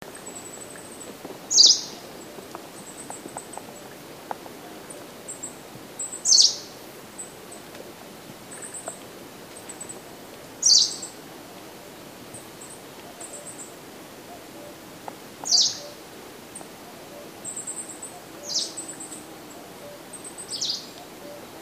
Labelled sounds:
Green Warbler (Phylloscopus nitidus)
- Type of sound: call
- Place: Borjomi Natonial Park, Georgia
- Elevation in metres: 1700
- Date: 2013-05-09 16:30